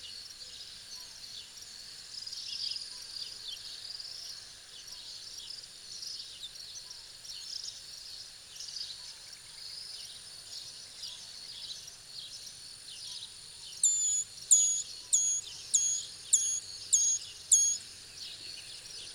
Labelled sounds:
Violet-crowned Hummingbird (Leucolia violiceps)
- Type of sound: song